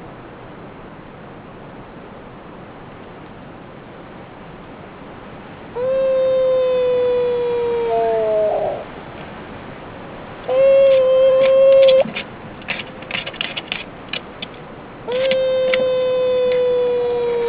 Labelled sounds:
Magenta Petrel (Pterodroma magentae)
- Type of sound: call